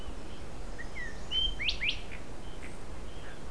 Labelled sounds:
Banded Wren (Thryophilus pleurostictus)
- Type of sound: song
- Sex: female
- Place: Santa Rosa National Park, Guanacaste, Costa Rica
- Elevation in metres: 300
- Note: Recorded from a colour-banded female (BWB) in the early morning. Original .wav file available (Fig 1a)